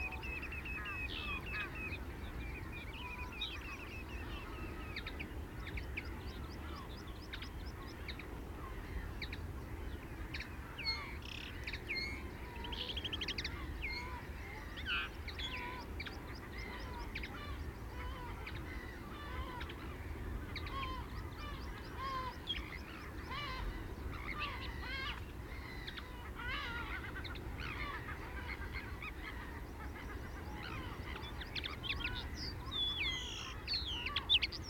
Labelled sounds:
Common Linnet (Linaria cannabina)
- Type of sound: call, song
- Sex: female, male
- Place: Suffolk Coastal District, Suffolk, England, United Kingdom
- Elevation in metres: 0
- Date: 2005-04-29 05:08
- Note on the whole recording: Linnet song and call soundscape ... RSPB Havergate Island ... not filtered ... parabolic ... linnet nesting colony in gorse bushes on shingle bank